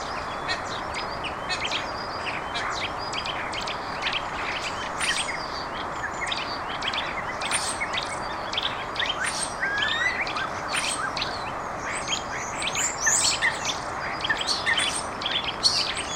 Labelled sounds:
Common Starling (Sturnus vulgaris)
- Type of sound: song